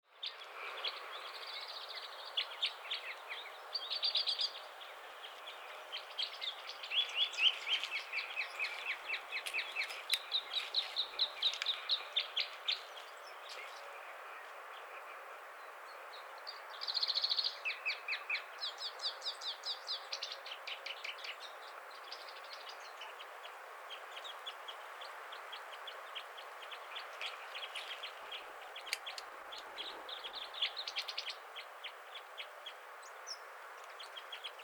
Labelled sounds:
Two-barred Crossbill (Loxia leucoptera)
- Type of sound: song
- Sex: male
- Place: Gmina Lipowiec Kościelny, mławski, mazowieckie, Poland
- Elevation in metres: 160
- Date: 2014-02-26 11:00